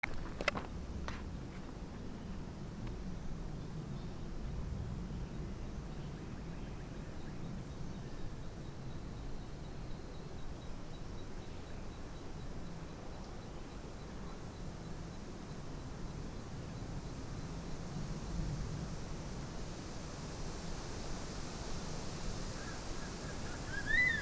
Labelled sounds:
Crested Serpent Eagle (Spilornis cheela)
- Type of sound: call
- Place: Kuiburi NP, Haeng Chad Amphoe Pran Buri, Chang Wat Prachuap Khiri Khan, Thailand
- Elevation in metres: 500
- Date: 2016-09-08 09:00
- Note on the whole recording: Bird calling in flight at probable breeding site. Two birds seen simultaneously